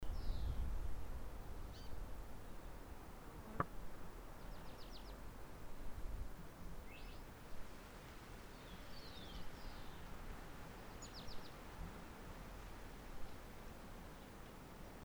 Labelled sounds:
Andean Tinamou (Nothoprocta pentlandii)
- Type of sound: song
- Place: Rio Seco, Yavi, Jujuy, Argentina
- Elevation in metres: 3500
- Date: 2012-02-14 15:00